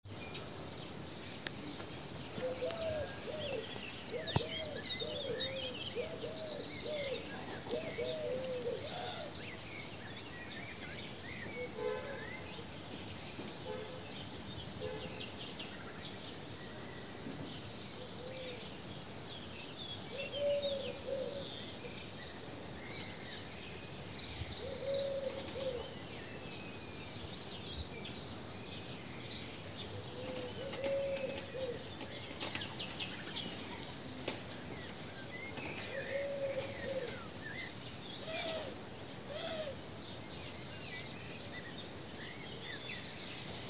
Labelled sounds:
Eurasian Collared Dove (Streptopelia decaocto)
- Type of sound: song
- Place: Cuenca Alta del Manzanares (near Soto del Real), Madrid, Comunidad de Madrid, Spain
- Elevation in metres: 950
- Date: 2020-05-03 10:57